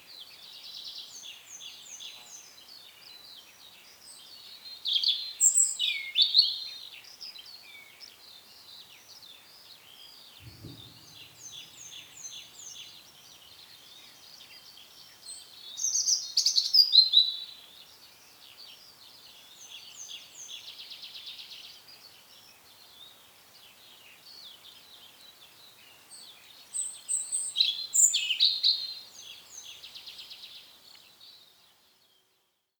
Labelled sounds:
European Robin (Erithacus rubecula)
- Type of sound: song